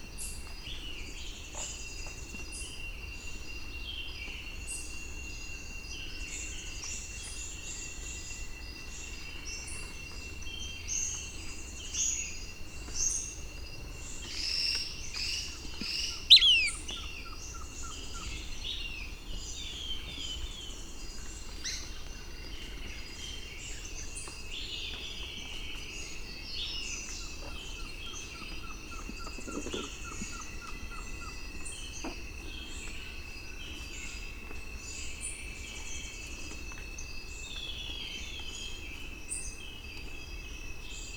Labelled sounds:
Tropical Pewee (Contopus cinereus)
- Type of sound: song